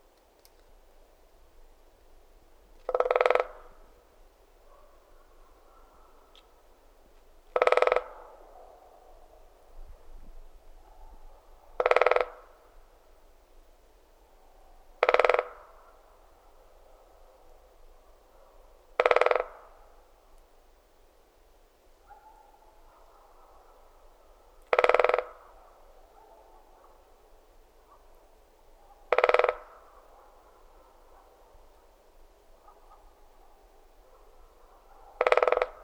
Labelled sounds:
Great Spotted Woodpecker (Dendrocopos major)